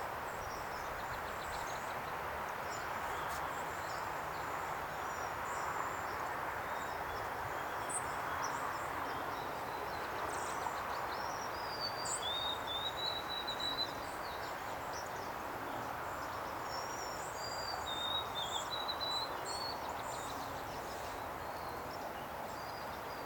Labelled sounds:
White-throated Sparrow (Zonotrichia albicollis)